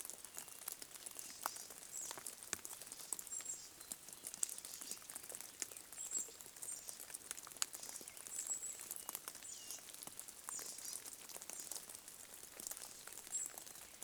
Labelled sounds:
Coal Tit (Periparus ater)
- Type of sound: call